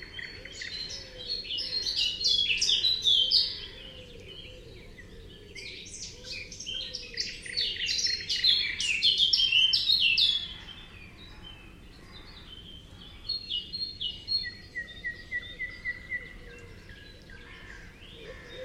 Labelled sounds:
Eurasian Blackcap (Sylvia atricapilla)
- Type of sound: song